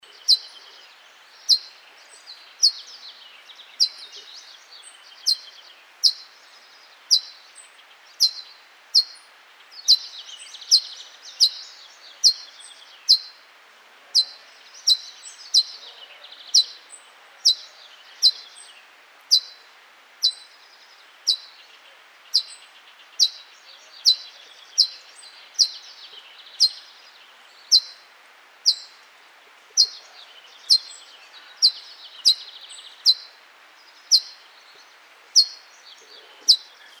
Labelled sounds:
Rufous-collared Sparrow (Zonotrichia capensis)
- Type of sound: call
- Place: Ollantaytambo, Cusco dept., Peru
- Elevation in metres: 2800
- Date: 2014-07-11 06:00
- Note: Natural call from plantings on hotel grounds